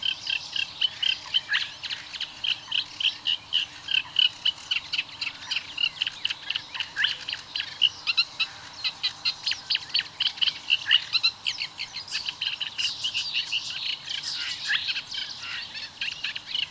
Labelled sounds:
Spotted Crake (Porzana porzana)
- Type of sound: song